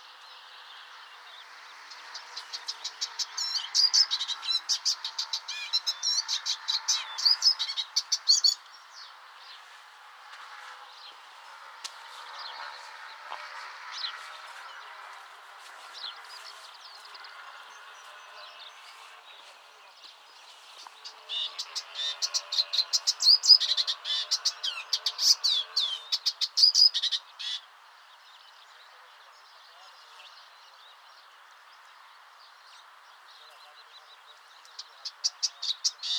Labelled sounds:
Western Olivaceous Warbler (Iduna opaca)